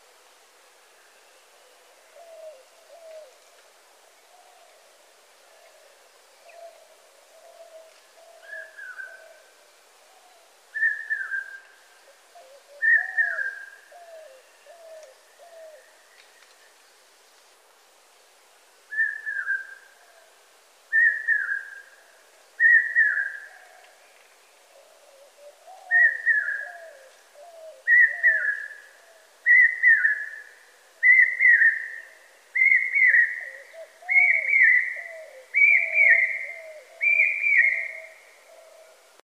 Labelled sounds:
Common Hawk-Cuckoo (Hierococcyx varius)
- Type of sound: song